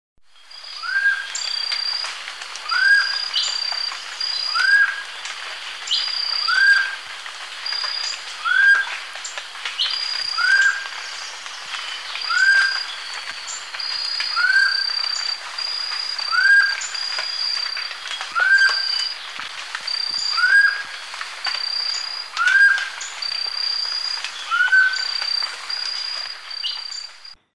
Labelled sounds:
White-faced Nunbird (Hapaloptila castanea)
- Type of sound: song
- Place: Pichincha: Mindo area, Ecuador
- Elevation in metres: 1400